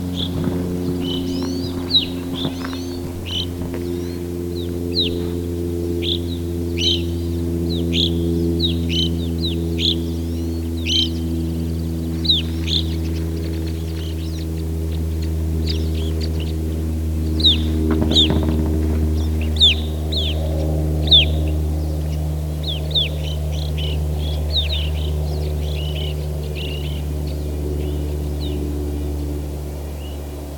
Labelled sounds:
Evening Grosbeak (Hesperiphona vespertina)
- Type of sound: call, flight call
- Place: Enterprise Road, stop 4, near Lac la Hache, Cariboo, British Columbia, Canada
- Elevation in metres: 900
- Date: 2019-04-01 09:58
- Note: Various trills and flight calls. Recored in an area dominated by Douglas firs that were loaded with cones. This area has been partially logged. Equipment: Sony PCM-M10, Sennheiser ME62, and a Telinga 22 inch parabola hand-held. Edits: trimmed but not trimmed because the levels saturated. Handling noise and a passing airplane are also audible